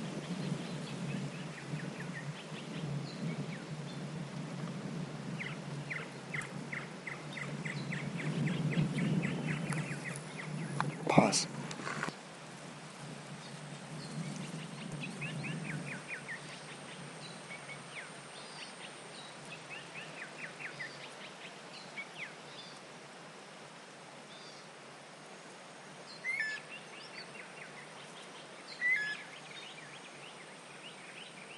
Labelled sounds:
Guira Cuckoo (Guira guira)
- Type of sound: song